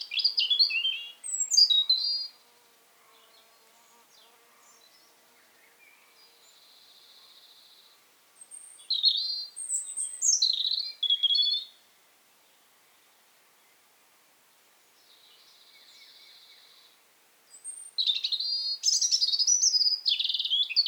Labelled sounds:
European Robin (Erithacus rubecula)
- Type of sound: song